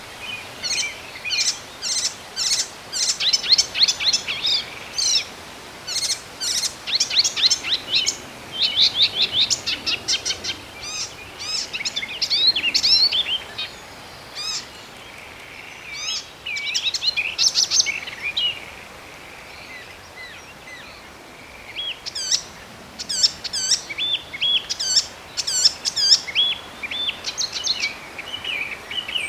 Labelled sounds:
Icterine Warbler (Hippolais icterina)
- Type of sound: song
- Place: Castricum, Castricum, Noord-Holland, Netherlands
- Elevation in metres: 0
- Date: 2018-05-27 10:00